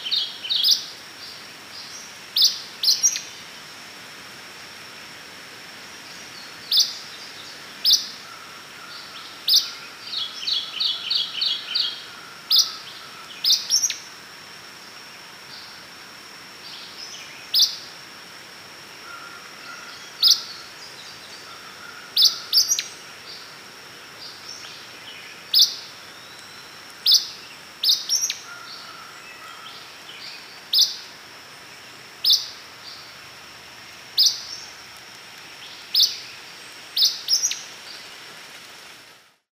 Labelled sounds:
Acadian Flycatcher (Empidonax virescens)
- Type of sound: dawn song